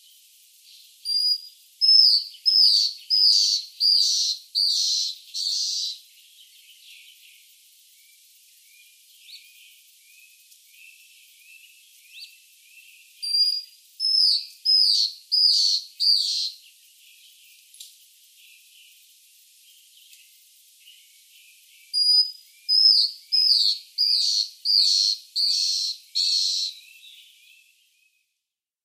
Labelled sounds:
Scaled Antbird (Drymophila squamata)
- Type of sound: song
- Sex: male
- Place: Green Trail, Reserva Ecológica de Guapiaçu, RJ, Brazil
- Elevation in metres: 170
- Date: 2015-08-17 09:30